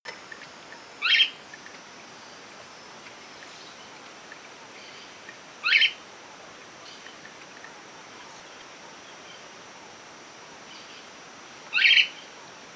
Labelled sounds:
Boat-billed Flycatcher (Megarynchus pitangua)
- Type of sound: call
- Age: adult
- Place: Santa Rita do Novo Destino, Goiás, Chácara Jayrson, Brazil
- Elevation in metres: 500
- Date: 2020-07-13 10:41